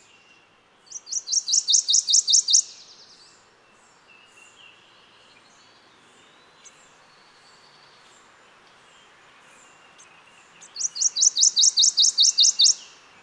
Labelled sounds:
Prothonotary Warbler (Protonotaria citrea)